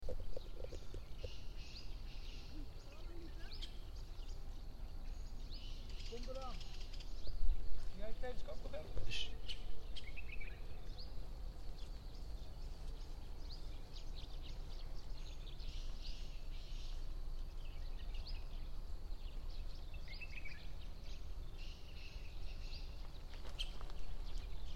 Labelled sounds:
Sind Woodpecker (Dendrocopos assimilis)
- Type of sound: call
- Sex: female, male
- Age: adult
- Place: روستای شبتار, استان هرمزگان, Iran
- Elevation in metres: 40
- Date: 2019-04-15 08:14